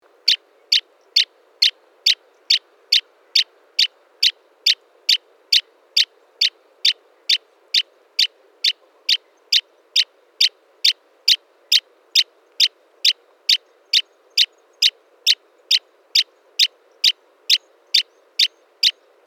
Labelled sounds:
Jalca Tapaculo (Scytalopus frankeae)
- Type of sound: song
- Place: Huancas, Junin, Peru
- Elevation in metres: 4220
- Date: 2009-11-25 17:00